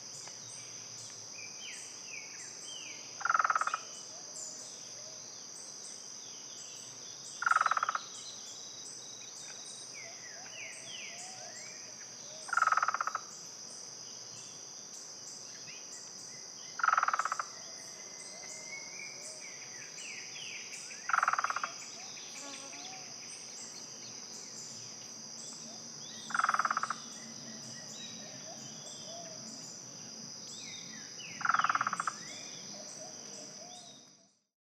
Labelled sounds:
Surucua Trogon (Trogon surrucura)
- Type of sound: song